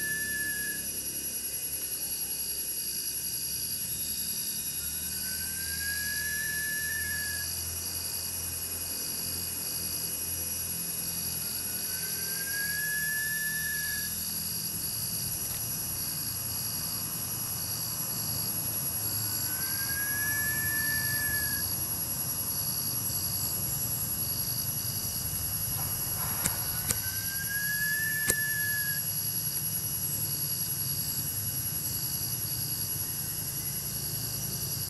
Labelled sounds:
Green-backed Kingfisher (Actenoides monachus)
- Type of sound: song